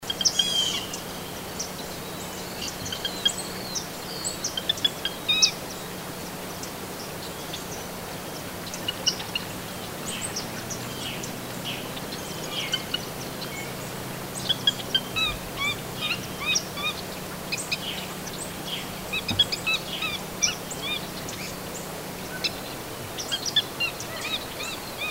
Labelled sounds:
Sora (Porzana carolina)
- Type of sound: call
- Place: Bayou La Batre Ponds, ACBT 50, Bayou La Batre, Alabama, United States
- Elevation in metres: 20
- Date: 2010-10-17